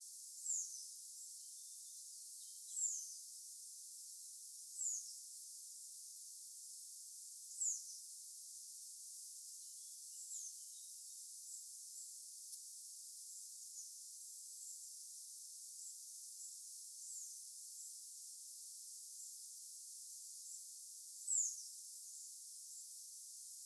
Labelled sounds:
Common Reed Bunting (Emberiza schoeniclus)
- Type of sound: alarm call
- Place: Stadtwald Augsburg, WEST OF LANGES GERÄUMT, Germany
- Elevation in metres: 500
- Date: 2015-07-14 10:00
- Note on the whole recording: "alarm call - probably female" -- in mixed forest --- sound was trapped